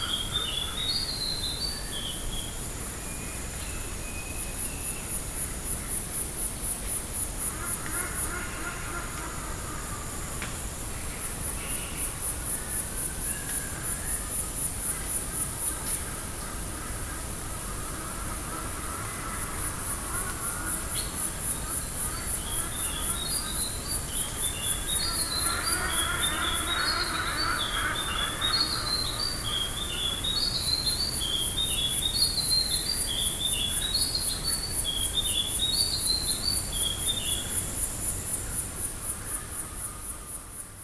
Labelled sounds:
Forest Robin (Stiphrornis erythrothorax)
- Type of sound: song